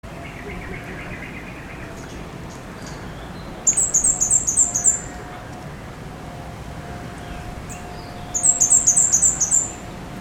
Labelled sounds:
Scarlet-backed Flowerpecker (Dicaeum cruentatum)
- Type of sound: song
- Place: Tambon Sam Roi Yot, Amphoe Sam Roi Yot, Chang Wat Prachuap Khiri Khan, Thailand
- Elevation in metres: 80
- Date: 2016-01-24 08:30